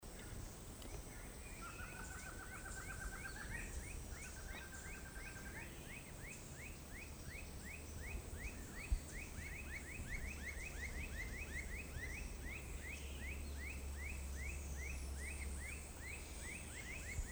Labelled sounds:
Black-breasted Puffbird (Notharchus pectoralis)
- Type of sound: song
- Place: 30km SE San Lorenzo, Esmeraldas, Ecuador
- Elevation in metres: 120
- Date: 1997-07-26 09:05
- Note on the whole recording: Natural song duet from pair. Cut-over woodland with taller trees mixed, thick understory